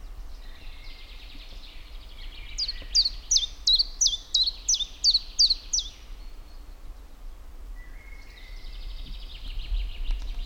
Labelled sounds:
Common Chiffchaff (Phylloscopus collybita)
- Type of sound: song